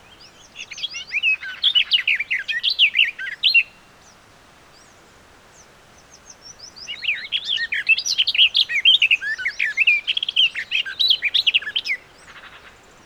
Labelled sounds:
Garden Warbler (Sylvia borin)